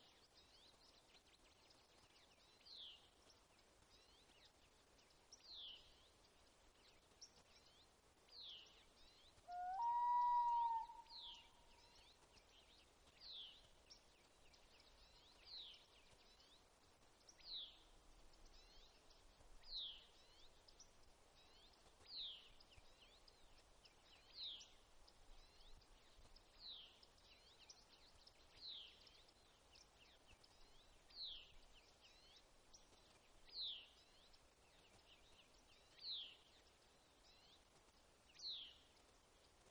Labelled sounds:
Common Loon (Gavia immer)
- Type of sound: call